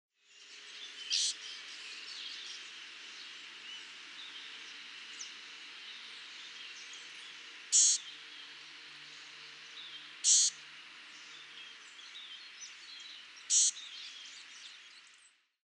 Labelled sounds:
Tawny-flanked Prinia (Prinia subflava)
- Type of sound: call
- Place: Ghion park, Addis Ababa, Ethiopia
- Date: 2015-11-30 7:30